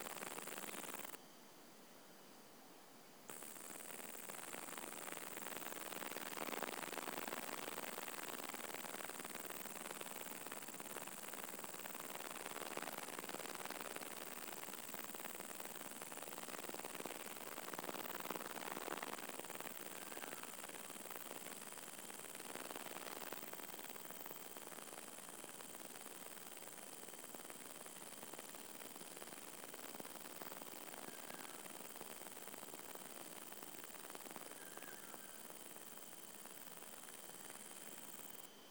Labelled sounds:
Conocephalus melaenus
- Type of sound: calling song